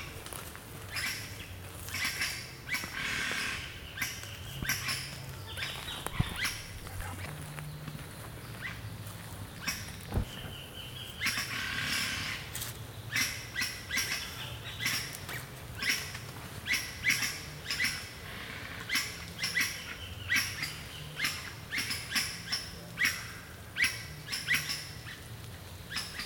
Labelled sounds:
Crested Guineafowl (Guttera pucherani)
- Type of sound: song